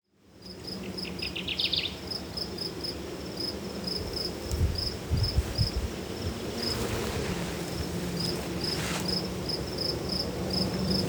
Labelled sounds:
Kirtland's Warbler (Setophaga kirtlandii)
- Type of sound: song
- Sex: male
- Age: adult
- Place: 17th Ave, Adams County, Wisconsin, United States
- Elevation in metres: 300
- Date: 2023-06-21 06:51
- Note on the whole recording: Natural vocalization for banded bird on territory. Note a second male singing as well. Singing from the top of the 9 foot pine